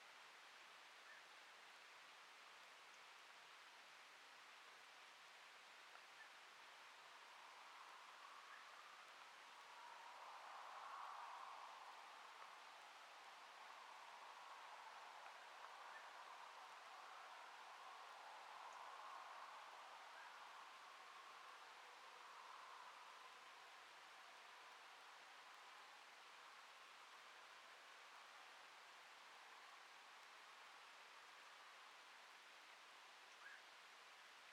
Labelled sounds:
Black-crowned Night Heron (Nycticorax nycticorax)
- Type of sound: nocturnal flight call
- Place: Arrondissement de Lons-le-Saunier (near L'Étoile), Jura, Bourgogne-Franche-Comté, France
- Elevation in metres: 280
- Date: 2021-10-17 03:00